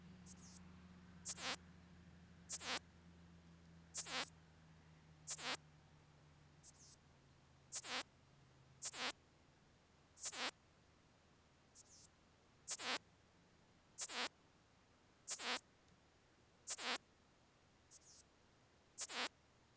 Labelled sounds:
Carlotta's Saddle Bush-cricket (Ephippiger carlottae)
- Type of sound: calling song
- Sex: male
- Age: adult
- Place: Firenzuola, Metropolitan City of Florence, Tuscany, Italy
- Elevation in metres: 850
- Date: 2010-10-10 16:00